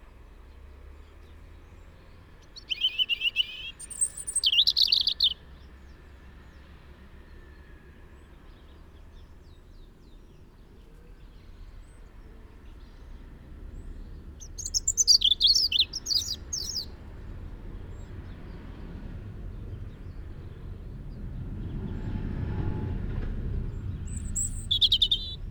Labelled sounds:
European Robin (Erithacus rubecula)
- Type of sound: song